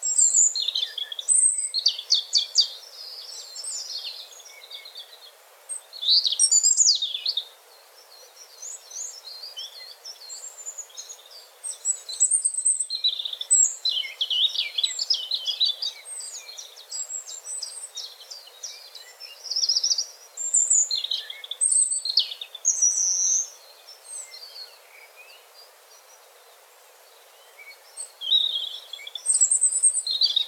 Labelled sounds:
European Robin (Erithacus rubecula)